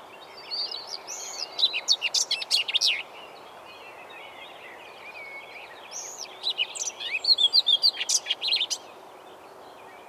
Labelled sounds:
Common Whitethroat (Curruca communis)